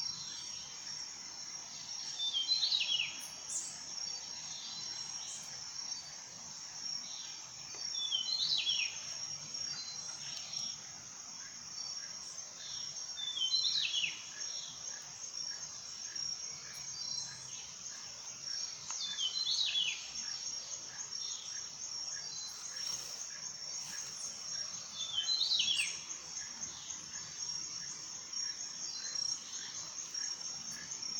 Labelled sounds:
Rufous-breasted Wren (Pheugopedius rutilus)
- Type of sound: song